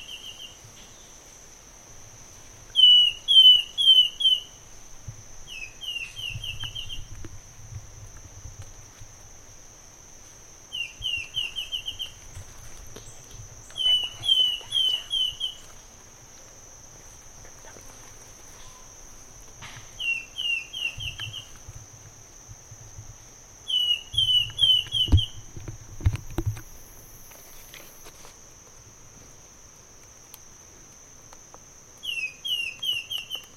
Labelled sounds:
Recurve-billed Bushbird (Clytoctantes alixii)
- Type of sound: call